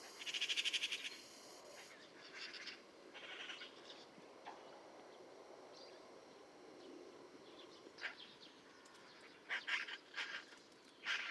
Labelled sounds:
Eurasian Magpie (Pica pica)
- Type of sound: call